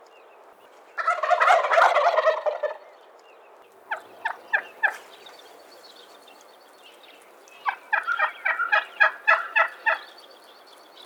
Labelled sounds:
Wild Turkey (Meleagris gallopavo)
- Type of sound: call
- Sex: female, male
- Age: adult
- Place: Idle Awhile Parking Lot, Twisp, Washington, United States
- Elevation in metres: 480
- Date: 2020-03-22 07:00
- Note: Flock in parking lot of motel, the first call is the male gobble and the single calls after are from a female being pursued by the male